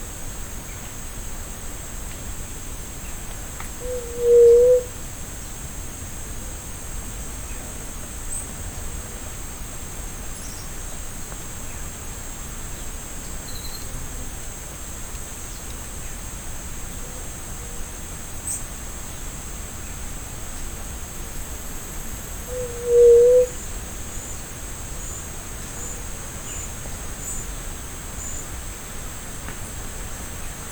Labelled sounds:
White-tipped Dove (Leptotila verreauxi)
- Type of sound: song